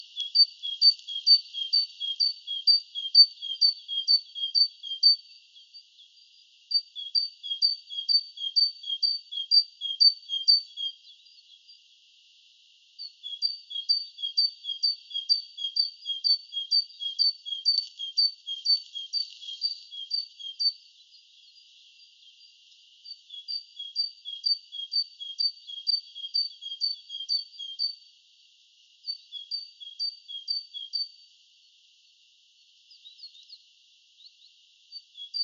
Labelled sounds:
Great Tit (Parus major)
- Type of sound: song
- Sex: male
- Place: Arnhem, Arnhem, Gelderland, Netherlands
- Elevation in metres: 10
- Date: 2015-02-22 09:00